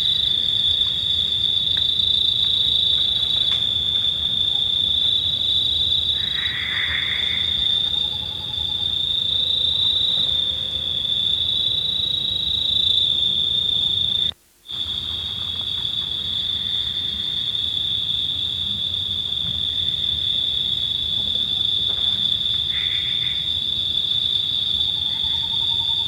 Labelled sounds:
'Santa Marta' Screech-Owl (Megascops sp)
- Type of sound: song